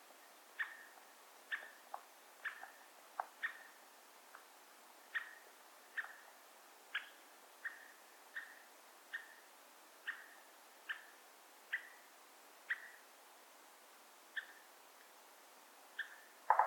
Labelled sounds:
White-backed Woodpecker (Dendrocopos leucotos)